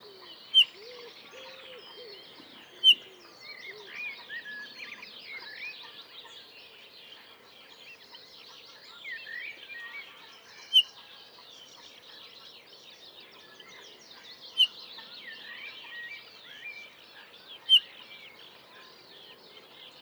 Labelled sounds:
Eurasian Bullfinch (Pyrrhula pyrrhula)
- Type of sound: call
- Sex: male
- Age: adult
- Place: Wheldrake Ings NR, York, England, United Kingdom
- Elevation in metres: 10
- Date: 2023-04-17 06:30
- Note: call, male